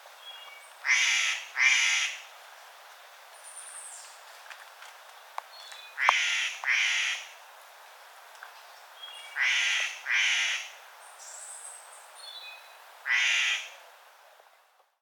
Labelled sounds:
Azure-hooded Jay (Cyanolyca cucullata)
- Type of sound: call
- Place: Monteverde Cloudforest Reserve, Costa Rica
- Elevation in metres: 1500
- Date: 2022-04-21 09:00